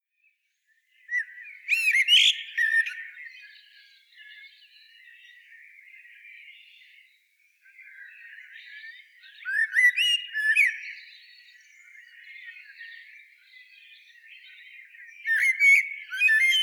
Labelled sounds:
Common Blackbird (Turdus merula)
- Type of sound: song
- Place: Towersgarten, Essen-Werden, Nordrhein-Westfalen, Germany
- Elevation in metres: 120
- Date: 2017-06-15 04:14